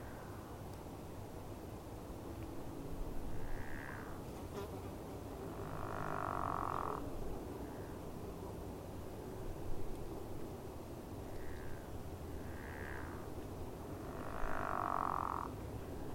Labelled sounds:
Pickerel Frog (Lithobates palustris)
- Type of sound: advertisement call